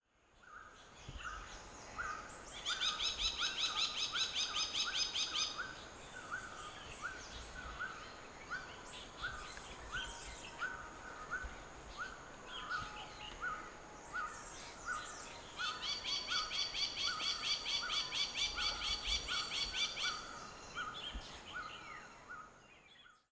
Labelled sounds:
Layard's Parakeet (Psittacula calthrapae)
- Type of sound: call, flight call
- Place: Kegalle, Sabaragamuwa Province, Sri Lanka
- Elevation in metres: 140
- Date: 2018-12-21 16:30